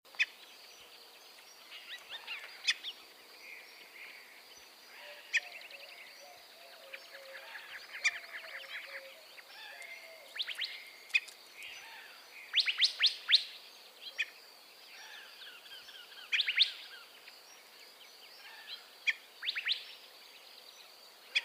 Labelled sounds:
Curve-billed Thrasher (Toxostoma curvirostre)
- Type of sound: begging call, call, chuk call
- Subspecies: celsum
- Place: Portal, Arizona, United States
- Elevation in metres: 1400
- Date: 2008-07-04